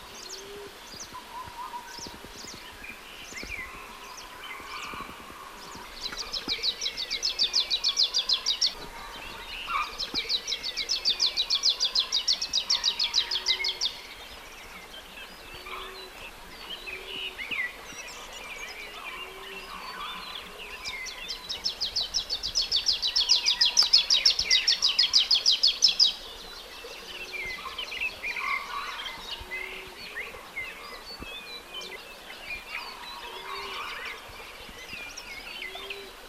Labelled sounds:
Sri Lanka White-eye (Zosterops ceylonensis)
- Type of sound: song
- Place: Arrenga Pool, Nuwara Eliya, Central Province, Sri Lanka
- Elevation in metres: 2200
- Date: 2007-03-11 06:30